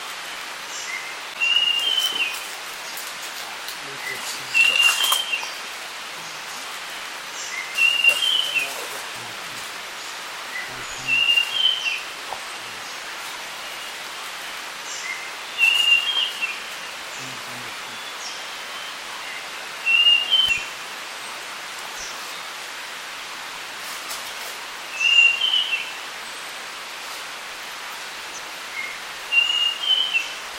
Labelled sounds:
Orange-sided Thrush (Geokichla peronii)
- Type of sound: song
- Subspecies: audacis
- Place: Wetar Island, Indonesia
- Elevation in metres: 190
- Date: 2014-10-11 15:30